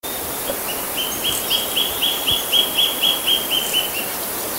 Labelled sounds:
Olivaceous Woodcreeper (Sittasomus griseicapillus)
- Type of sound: song
- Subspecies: griseicapillus
- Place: Calilegua National Park, Jujuy, Argentina
- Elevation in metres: 800
- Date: 2009-03-13